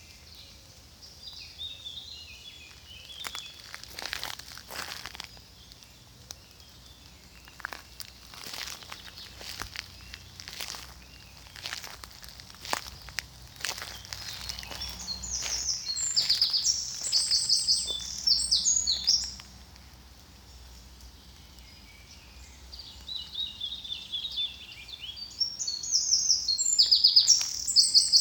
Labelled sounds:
Eurasian Blackcap (Sylvia atricapilla)